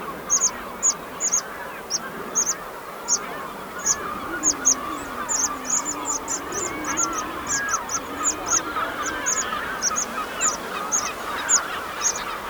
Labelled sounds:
European Rock Pipit (Anthus petrosus)
- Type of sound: flight call
- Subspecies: petrosus
- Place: Skomer Island, United Kingdom
- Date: 2011-07-12